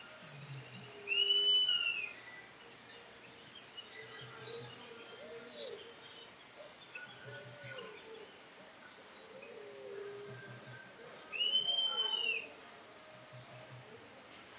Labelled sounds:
Rusty-margined Flycatcher (Myiozetetes cayanensis)
- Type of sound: call
- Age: adult
- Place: Cristianópolis, Fazenda Marco Polo - Goiás, Brazil
- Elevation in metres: 800
- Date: 2022-07-09 9:25